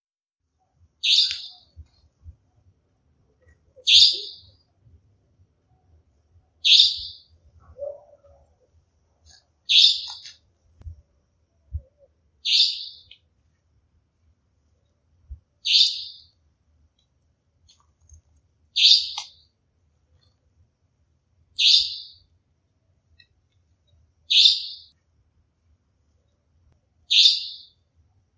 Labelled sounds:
Savanna Nightjar (Caprimulgus affinis)
- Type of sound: call
- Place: Lakshankata, Bankura, West Bengal, India
- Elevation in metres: 260
- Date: 2021-04-10 21:00